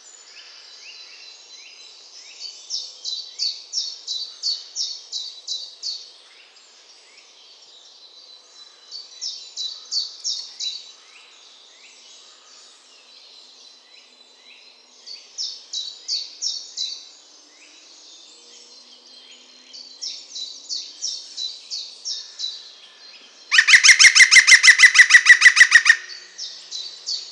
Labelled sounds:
European Green Woodpecker (Picus viridis)